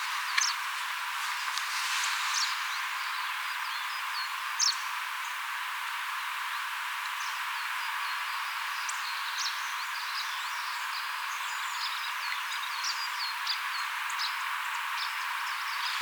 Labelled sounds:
Pallas's Reed Bunting (Emberiza pallasi)
- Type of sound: call
- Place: Baikal Ringing Station, Tankhoy, Irkutsk, Russian Federation
- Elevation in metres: 440
- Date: 2018-05-18 08:23